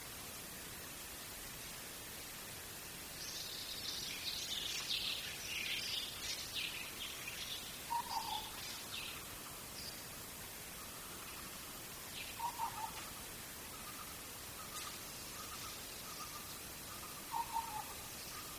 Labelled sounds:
White-browed Scimitar Babbler (Pomatorhinus schisticeps)